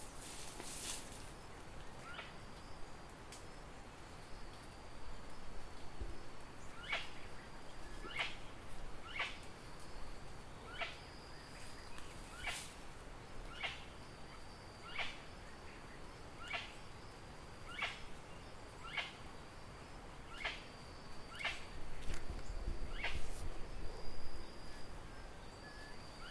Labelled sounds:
Colombian Chachalaca (Ortalis columbiana)
- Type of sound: song